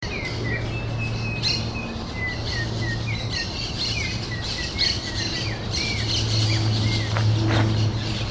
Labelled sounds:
Spot-breasted Oriole (Icterus pectoralis)
- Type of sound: song
- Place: Cerro Juana Lainez, Tegucigalpa, Francisco Morazan, Honduras
- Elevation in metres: 900
- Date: 2015-08-24 07:00